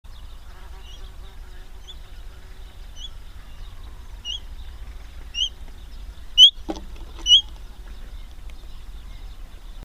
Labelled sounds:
Black-winged Kite (Elanus caeruleus)
- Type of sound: call, flight call
- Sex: female, male
- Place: espartinas, sevilla, andalucía, Spain
- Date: 2017-01-13
- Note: Esta pareja de elanio azul ha elegido como lugar de cría una finca de olivar avandonada con una gran población de roedores, la cual está muy cerca del pueblo y es usada por la gente para pasear y sacar sus mascotas. Los audios se obtuvieron colocando pequeñas grabadoras en las atalayas donde la pareja copula y se corteja